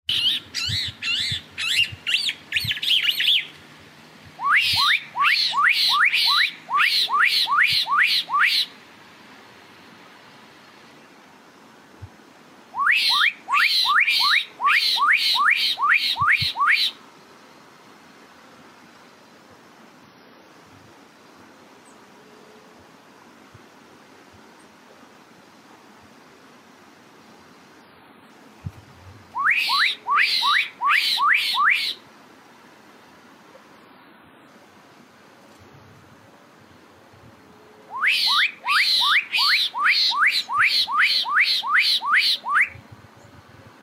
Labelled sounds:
Black-capped Donacobius (Donacobius atricapilla)
- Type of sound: song
- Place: Patrocínio, Minas Gerais State, Brazil
- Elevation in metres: 950
- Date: 2022-06-13 14:30